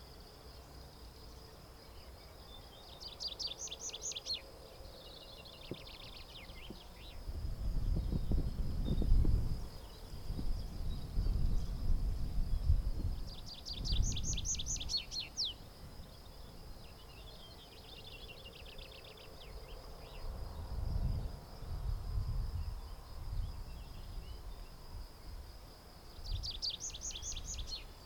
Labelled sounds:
Tree Pipit (Anthus trivialis)
- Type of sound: song